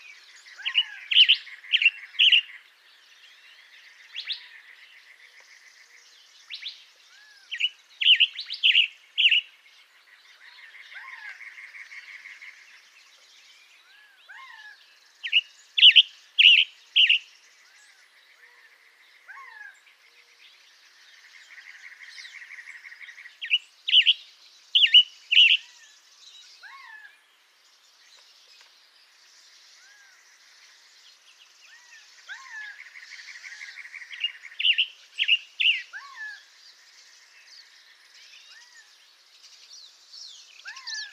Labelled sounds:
Western Tanager (Piranga ludoviciana)
- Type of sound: song